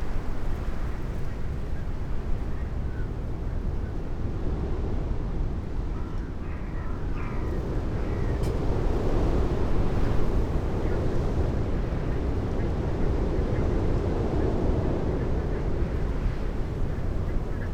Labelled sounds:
Barnacle Goose (Branta leucopsis)